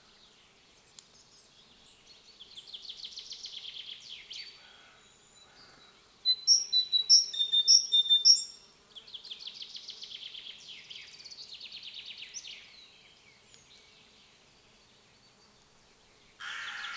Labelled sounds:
Great Tit (Parus major)
- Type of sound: song